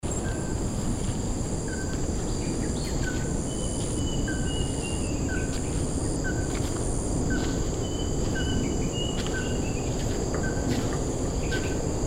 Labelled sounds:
Ruddy-breasted Crake (Zapornia fusca)
- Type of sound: call
- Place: Lorong Halus Wetlands, Singapore
- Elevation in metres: 10
- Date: 2018-06-19 19:00